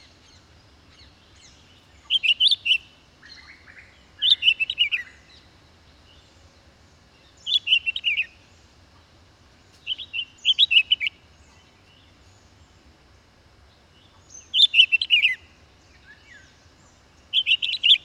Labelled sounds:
Red-whiskered Bulbul (Pycnonotus jocosus)
- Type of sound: song